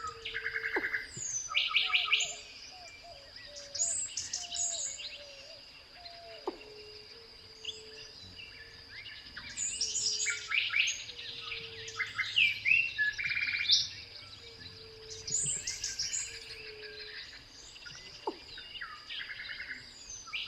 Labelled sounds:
Lesser Roadrunner (Geococcyx velox)
- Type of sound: call